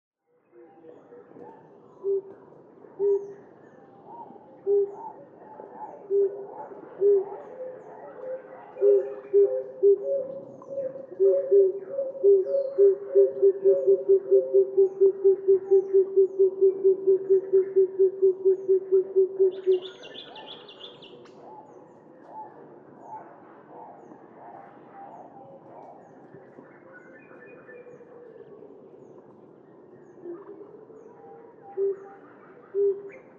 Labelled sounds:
Tambourine Dove (Turtur tympanistria)
- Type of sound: song
- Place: Nyachisala Forest, Kakoma, Mwinilunga, Northwestern Province, Zambia
- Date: 2019-09-19 06:00